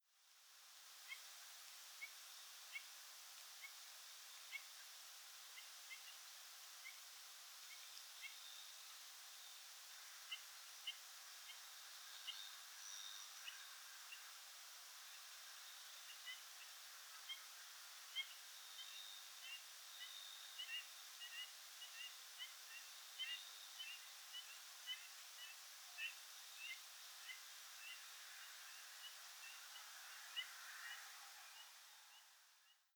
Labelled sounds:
Black-winged Stilt (Himantopus himantopus)
- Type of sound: nocturnal flight call
- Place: Tarnos, Landes, Nouvelle-Aquitaine, France
- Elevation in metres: 40
- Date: 2024-03-20 02:05